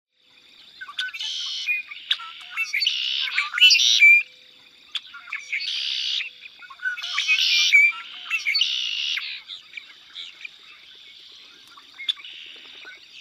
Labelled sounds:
Red-winged Blackbird (Agelaius phoeniceus)
- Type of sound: call, song
- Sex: male
- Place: River Lakes Conservation Area near Viera, Brevard Co, Florida, United States
- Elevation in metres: 0
- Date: 2018-04-06 07:32
- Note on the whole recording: four males perched